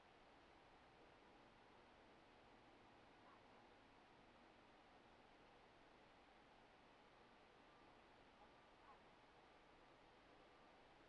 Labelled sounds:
Barnacle Goose (Branta leucopsis)
- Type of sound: nocturnal flight call
- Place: Hov, Uppsala, Uppsala län, Sweden
- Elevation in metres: 30
- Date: 2021-04-21 03:05